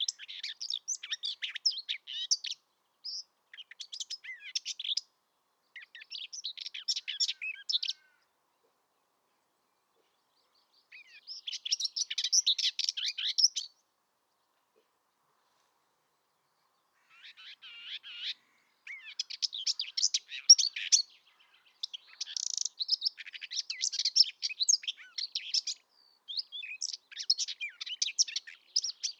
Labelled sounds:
Common Whitethroat (Curruca communis)
- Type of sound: song